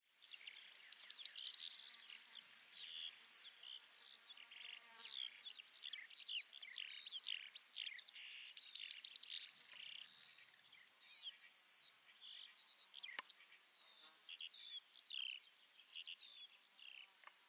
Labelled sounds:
Corn Bunting (Emberiza calandra)
- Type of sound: song
- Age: adult
- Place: Karlow, Stolowe Mts. National Park, kłodzki, Województwo dolnośląskie, Poland
- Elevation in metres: 700
- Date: 2023-06-13 09:00
- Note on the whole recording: meadow with scattered trees